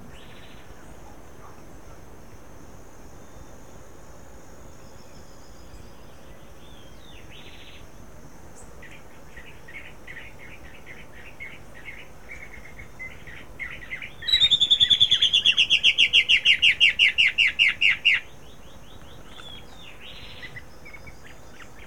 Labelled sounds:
White-bellied Antbird (Myrmeciza longipes)
- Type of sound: song